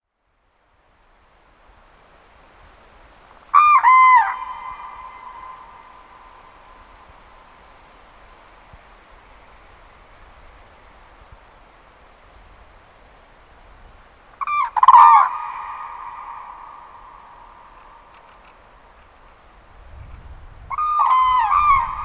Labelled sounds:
Common Crane (Grus grus)
- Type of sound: call, flight call
- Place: Ruotila, Kouvola, Kymenlaakso, Finland
- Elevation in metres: 40
- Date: 2020-08-31 06:45